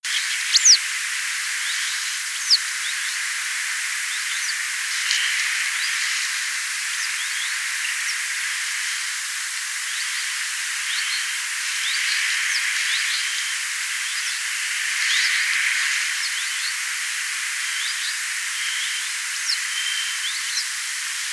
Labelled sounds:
Western Yellow Wagtail (Motacilla flava)
- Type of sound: flight call
- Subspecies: flavissima
- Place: Aerodrome of Toussus-le-Noble (near Toussus-le-Noble), Yvelines, Île-de-France, France
- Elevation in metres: 150
- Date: 2019-09-11 08:30